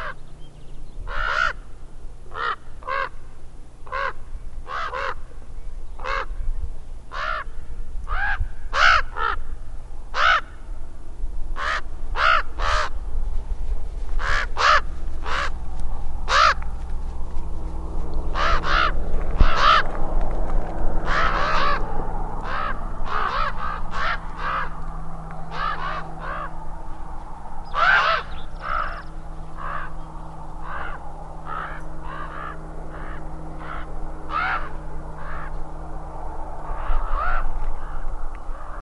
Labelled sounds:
Northern Raven (Corvus corax)
- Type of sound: call